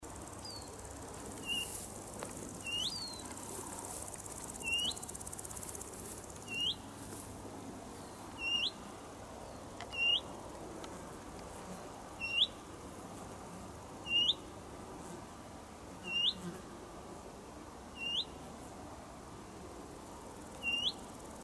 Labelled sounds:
Willow Warbler (Phylloscopus trochilus)
- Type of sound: call
- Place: Great Britain, Renfrewshire, Scotland, United Kingdom
- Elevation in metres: 190
- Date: 2020-07-10 02:30